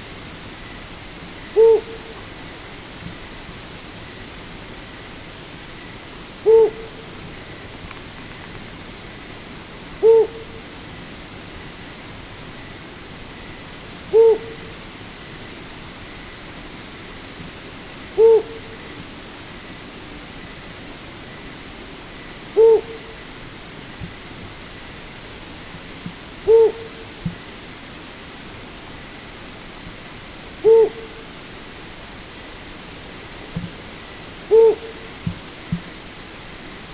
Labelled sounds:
Flammulated Owl (Psiloscops flammeolus)
- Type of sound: call